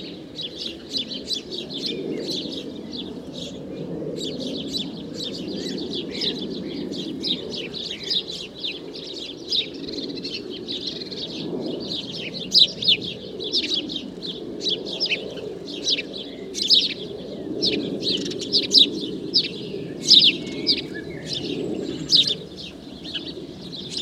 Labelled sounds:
House Sparrow (Passer domesticus)
- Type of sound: call